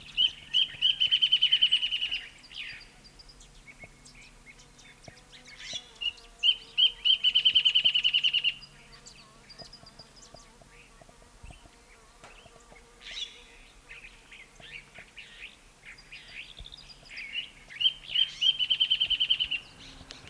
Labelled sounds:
Wrentit (Chamaea fasciata)
- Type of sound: song
- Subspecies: rufula
- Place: Lake Berryessa Monticello Dam, Napa County, California, United States
- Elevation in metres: 150
- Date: 2017-03-19 08:30